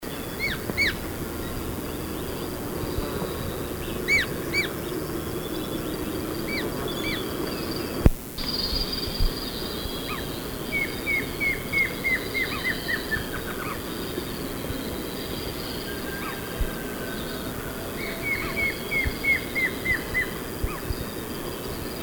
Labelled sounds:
Plain Antvireo (Dysithamnus mentalis)
- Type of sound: call, song
- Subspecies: napensis
- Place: Napo: Narupa, Ecuador
- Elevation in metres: 1200
- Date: 1990-10-19